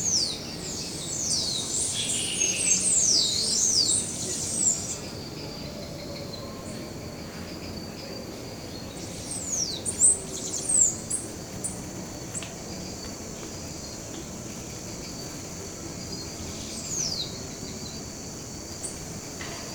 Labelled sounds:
Bananaquit (Coereba flaveola)
- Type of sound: song